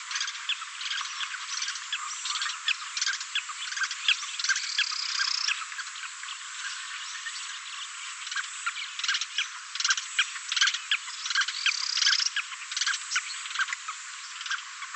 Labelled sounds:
Usambiro Barbet (Trachyphonus usambiro)
- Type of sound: song
- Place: Ngorongoro, Arusha Region, Tanzania
- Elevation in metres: 1600
- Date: 2018-06-12 12:00